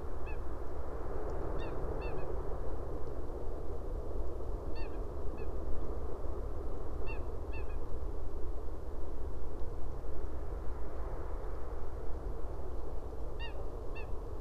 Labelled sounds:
Eurasian Coot (Fulica atra)